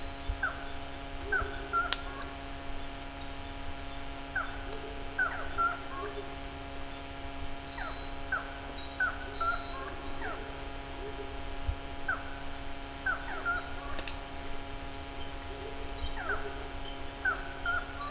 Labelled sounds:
Cryptic Forest Falcon (Micrastur mintoni)
- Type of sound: call